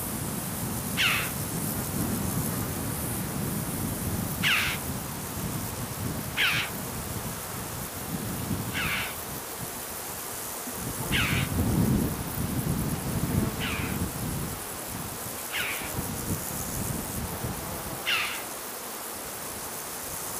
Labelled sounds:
Red-billed Chough (Pyrrhocorax pyrrhocorax)
- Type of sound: flight call
- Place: La Jacetania (near Borau), Huesca, Aragón, Spain
- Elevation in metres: 1900
- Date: 2020-07-18 16:00